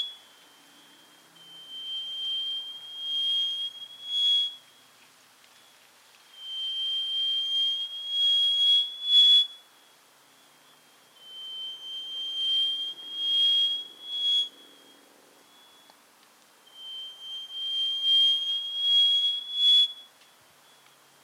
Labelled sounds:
Black-and-gold Cotinga (Lipaugus ater)
- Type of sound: song